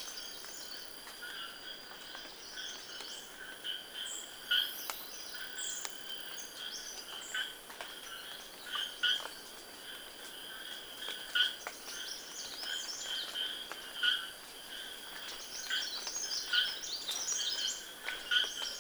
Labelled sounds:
Island Leaf Warbler (Phylloscopus poliocephalus)
- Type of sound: song